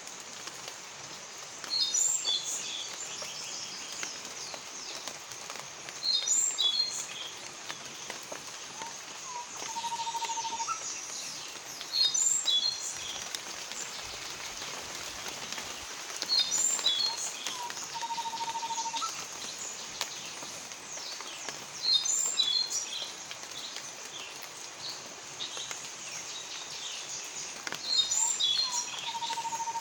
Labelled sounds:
Orange-billed Nightingale-Thrush (Catharus aurantiirostris)
- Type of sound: song